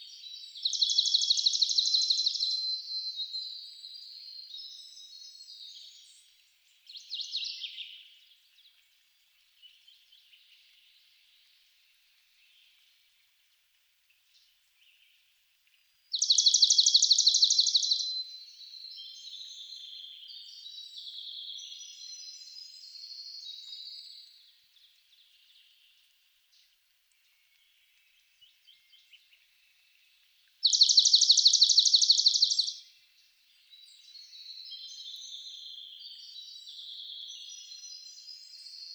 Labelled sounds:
Swamp Sparrow (Melospiza georgiana)
- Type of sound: song